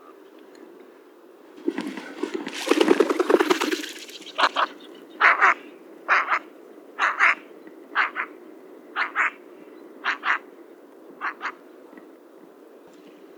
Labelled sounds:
Northern Shoveler (Spatula clypeata)
- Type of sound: alarm call, flight call
- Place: Castiglione della Pescaia, Provincia di Grosseto, Toscana, Italy
- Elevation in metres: 0
- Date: 2017-01-31 16:30